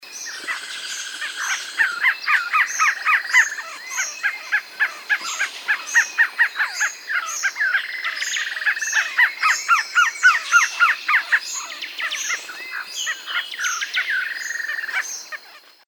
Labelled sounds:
White-bearded Antshrike (Biatas nigropectus)
- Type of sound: call, various different calls
- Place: Intervales State Park. Carmo road, Brazil
- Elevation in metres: 800
- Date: 2004-04-05 07:29